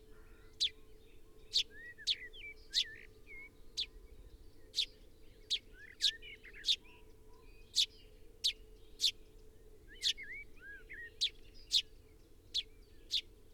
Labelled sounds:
Eurasian Tree Sparrow (Passer montanus)
- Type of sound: call